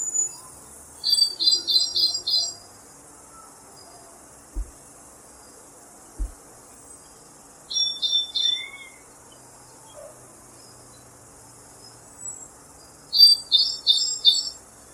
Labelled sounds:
Blacksmith Thrush (Turdus subalaris)
- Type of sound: song